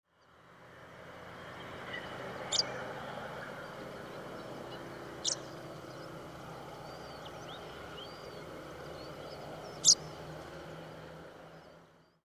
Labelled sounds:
Australian Pipit (Anthus australis)
- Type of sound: call
- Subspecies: australis
- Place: Golf Course, Exmouth, Australia
- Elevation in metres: 5
- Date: 2012-05-22 07:10
- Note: Calls of a bird flying high overhead. Recording equipment: Telinga Pro 7 Stereo Dat mic, sound devices 702